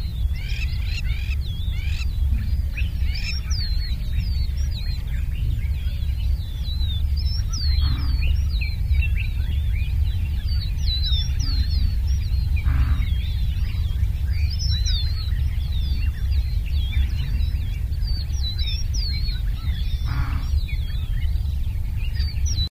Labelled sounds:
Rufous-naped Lark (Mirafra africana)
- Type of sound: song